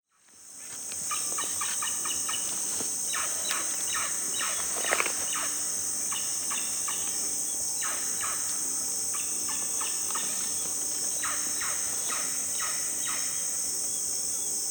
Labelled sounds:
Northern Mealy Amazon (Amazona guatemalae)
- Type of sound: call
- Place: La Esmeralda, Santa María Chimalapa, Oaxaca, Mexico
- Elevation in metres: 100
- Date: 2022-11-24 17:27